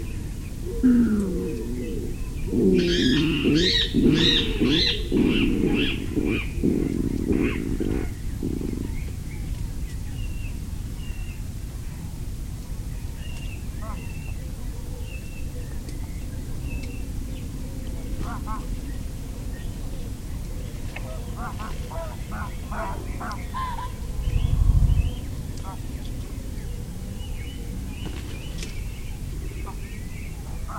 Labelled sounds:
Water Rail (Rallus aquaticus)
- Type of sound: call
- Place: Grystaviken, Enköping, Uppsala län, Sweden
- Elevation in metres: 0
- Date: 2017-04-15 04:00
- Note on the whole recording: Various pig like screams and grunts. Note that the grunts sit in the frequency interval 200-400Hz and this is beyond most computer loudspeakers, so use headphones or HiFi equipment. Some of the calls are duets (00:00, 01:47), with one bird grunting and the other screaming, while others come from a single bird (01:00, 03:01). Flight calls at 01:39, 02:08. The sound of creaking branches come from Magpies. Same recording site as XC364554